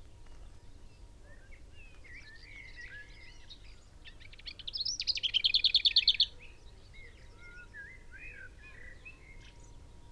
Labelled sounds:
Lesser Whitethroat (Curruca curruca)
- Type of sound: song